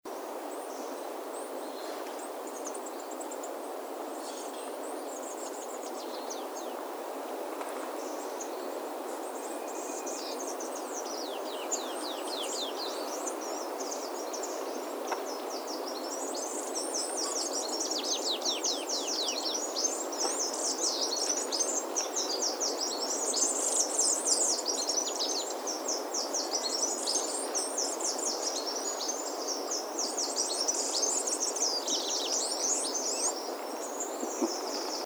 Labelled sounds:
Cuzco Brushfinch (Atlapetes canigenis)
- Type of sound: call, duet, calls, pair duet
- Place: San Luis, Abra Malaga, Cusco dept., Peru
- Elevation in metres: 2900
- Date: 2008-08-11 09:35